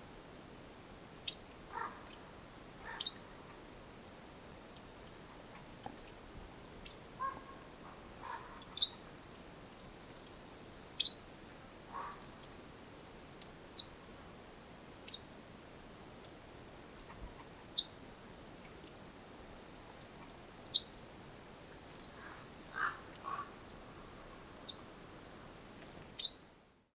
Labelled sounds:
Sinai Rosefinch (Carpodacus synoicus)
- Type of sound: call